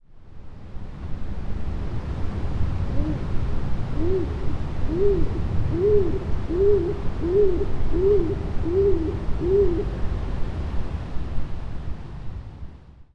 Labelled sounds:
Stock Dove (Columba oenas)
- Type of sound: song
- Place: Tychy, Mikołów County, śląskie, Poland
- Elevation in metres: 300
- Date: 2019-07-07 14:46
- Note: The same bird as XC485071. Beech forest, recorder left under the tree with the nest hole, low pass filter 1000 Hz 6 dB, windy, ZOOM H1